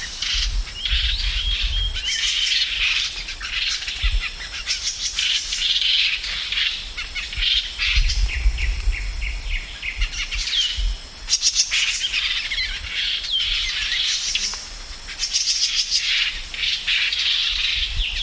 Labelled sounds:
Grey-cheeked Tit-Babbler (Mixornis flavicollis)